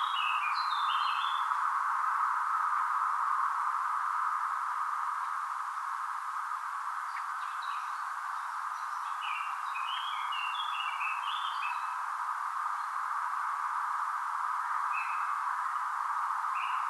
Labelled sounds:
Eurasian Blackcap (Sylvia atricapilla)
- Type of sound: song